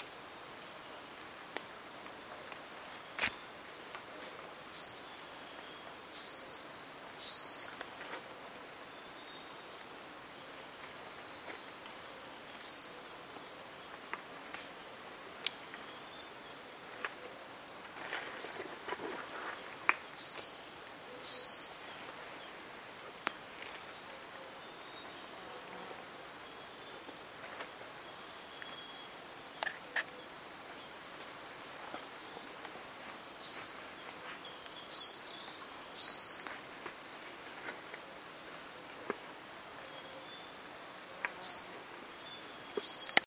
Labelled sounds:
Pygmy Cupwing (Pnoepyga pusilla)
- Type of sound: song